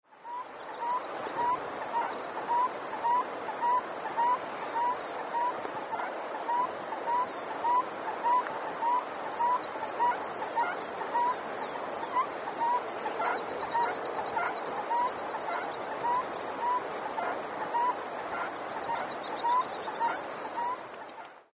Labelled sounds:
Grey-breasted Seedsnipe (Thinocorus orbignyianus)
- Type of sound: song
- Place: Embalse El Yeso, Chile
- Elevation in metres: 2700
- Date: 2007-11-25 08:00
- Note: This rec is not complete, but frequently song begins in flight and ends on a rock